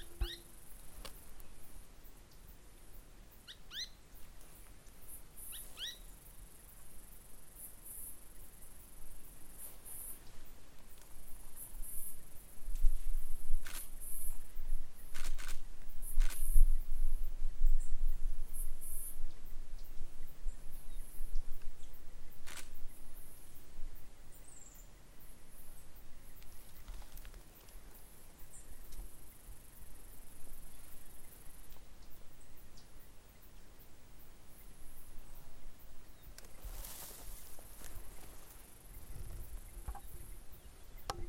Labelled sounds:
Azara's Spinetail (Synallaxis azarae)
- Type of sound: call